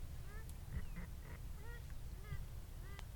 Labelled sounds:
Western Swamphen (Porphyrio porphyrio)
- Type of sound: call
- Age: adult
- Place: Saintes-Maries-de-la-Mer, Bouches-du-Rhône, Provence-Alpes-Côte d'Azur, France
- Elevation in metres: 0
- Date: 2020-10-18 18:25
- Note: Many different individuals at this place, i heard a lot of interaction and probable social calls